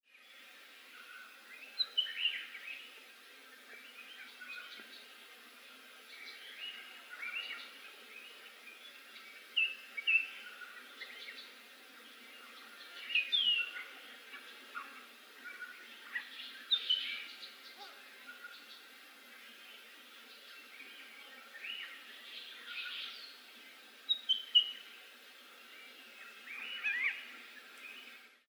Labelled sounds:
Waller's Starling (Onychognathus walleri)
- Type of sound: call
- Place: Luwalo-area, Ndundulu forest, Udzungwa Mts., Tanzania
- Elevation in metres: 2100
- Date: 2011-10-30 07:36